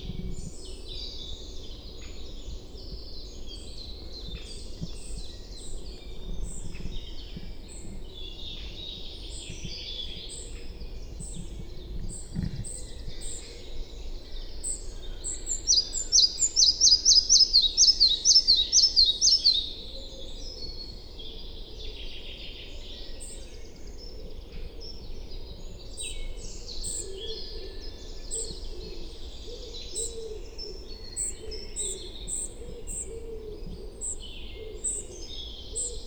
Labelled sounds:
Red-breasted Flycatcher (Ficedula parva)
- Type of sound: song